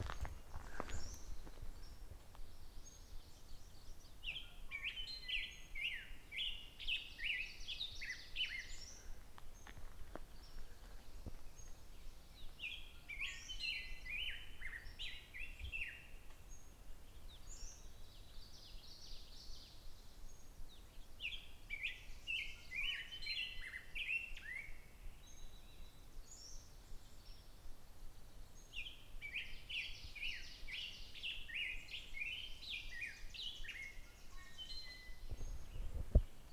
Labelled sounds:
Black-headed Grosbeak (Pheucticus melanocephalus)